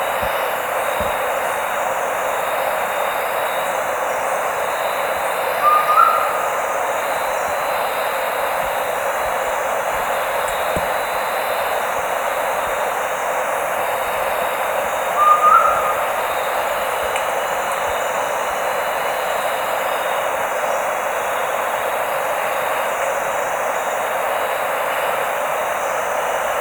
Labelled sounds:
Sulawesi Scops Owl (Otus manadensis)
- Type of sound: song
- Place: Lore Lindu National Park, Sulawesi, Indonesia
- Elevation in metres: 1900
- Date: 1997-08-11